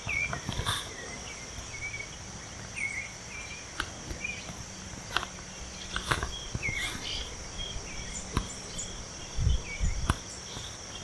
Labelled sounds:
Eastern Bluebird (Sialia sialis)
- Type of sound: call
- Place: Cincinnati, Hamilton County, Ohio, United States
- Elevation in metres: 180
- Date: 2021-09-28 10:45
- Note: Small group moving through understory and low deciduous branches along tributary of pond